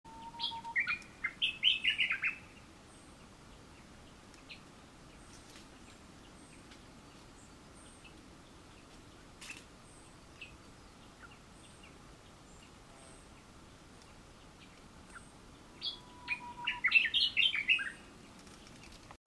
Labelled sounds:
Japanese Bush Warbler (Horornis diphone)
- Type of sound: song
- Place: Sakhalin oblast, Kunashir Island, Russian Federation
- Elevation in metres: 220
- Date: 2011-08-08 20:30